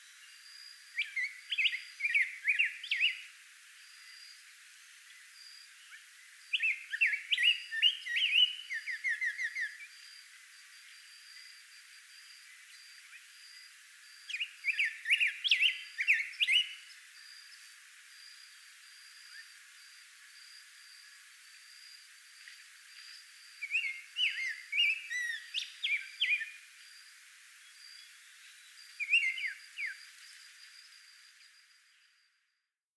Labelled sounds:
Golden Grosbeak (Pheucticus chrysogaster)
- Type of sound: song